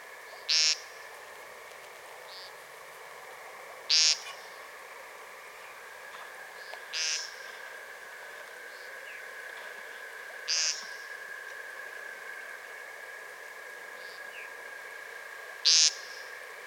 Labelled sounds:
American Woodcock (Scolopax minor)